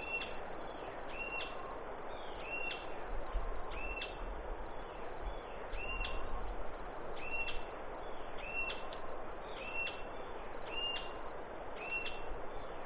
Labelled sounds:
Bluish-fronted Jacamar (Galbula cyanescens)
- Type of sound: call